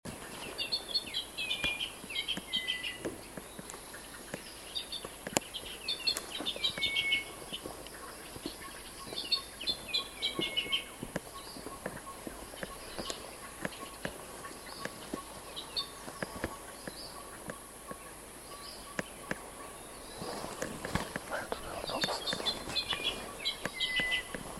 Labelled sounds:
Mountain Illadopsis (Illadopsis pyrrhoptera)
- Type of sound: call
- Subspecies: pyrrhoptera
- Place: Mubwindi trail, Ruhija, Bwindi Impenetrable Forest, Uganda
- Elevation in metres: 1800
- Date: 2014-06-06 08:30
- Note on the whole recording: A small group of at least 3 were chattering in the undergrowth and showed quite well, creeping about like mice